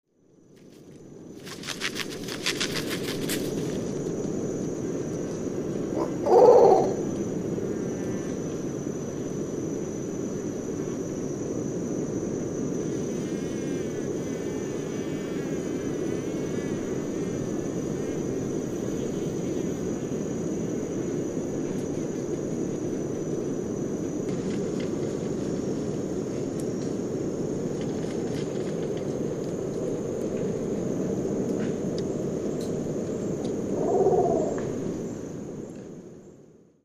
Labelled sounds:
Pacific Imperial Pigeon (Ducula pacifica)
- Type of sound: call
- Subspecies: pacifica
- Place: Tengatangi, Atiu, Cook Islands, New Zealand
- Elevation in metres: 20
- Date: 2012-08-01 08:59
- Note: Bird foraging in top strata of fruiting tree. Recording equipment: Telinga Pro 7 Stereo Dat Mic, Sound devices 702